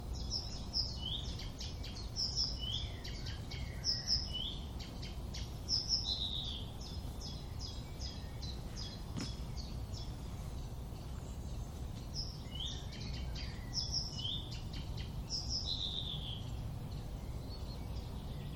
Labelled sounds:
Blyth's Reed Warbler (Acrocephalus dumetorum)
- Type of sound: song
- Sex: male
- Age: adult
- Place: Region Hannover (near Langenhagen), Niedersachsen, Germany
- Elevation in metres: 50
- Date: 2021-06-24 05:34
- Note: Tascam DR-05X – recording not modified. Recorded in ground herbal layer. Bird was mainly singing from the top of a mugwort (Artemisia vulgaris – „Beifuß“ in German) plant